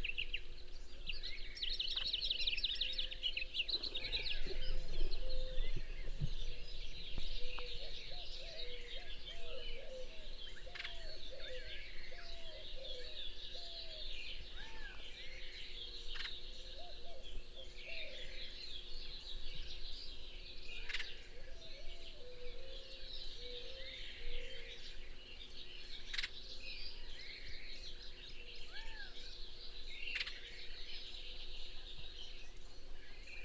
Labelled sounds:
Hooded Oriole (Icterus cucullatus)